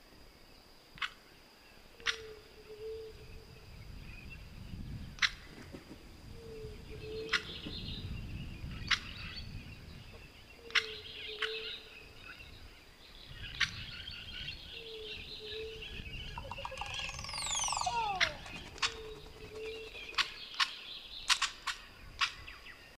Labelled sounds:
Crested Oropendola (Psarocolius decumanus)